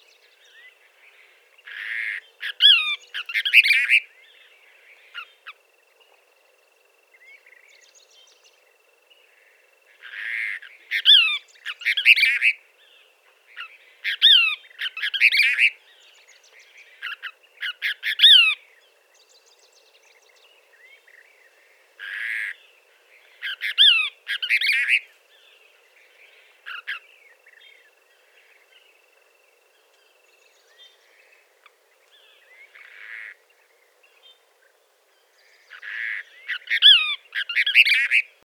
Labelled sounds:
Cassin's Kingbird (Tyrannus vociferans)
- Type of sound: dawn song